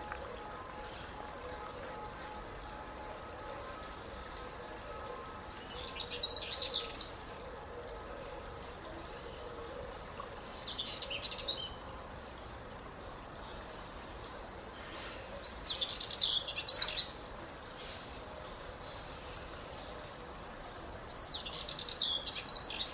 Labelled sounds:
Sardinian Warbler (Curruca melanocephala)
- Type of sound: song